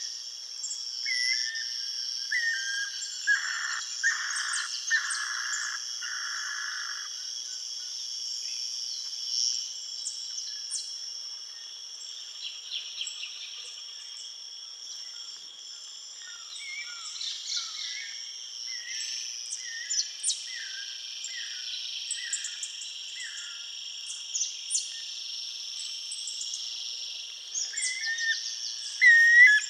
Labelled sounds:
Guira Cuckoo (Guira guira)